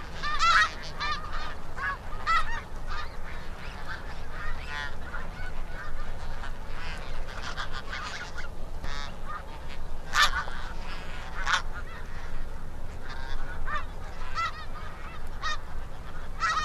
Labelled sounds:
Snow Goose (Anser caerulescens)
- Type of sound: call